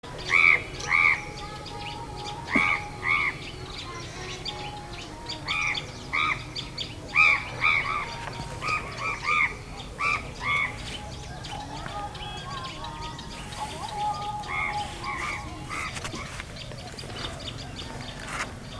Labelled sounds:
House Crow (Corvus splendens)
- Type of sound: call
- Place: Tatkon, Yamethin, Naypyidaw Union Territory, Myanmar
- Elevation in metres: 440
- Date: 2015-10-29 08:30